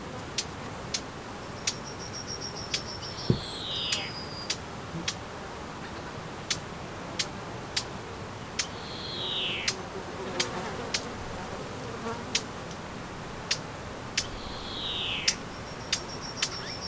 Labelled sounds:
Lesser Whitethroat (Curruca curruca)
- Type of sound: call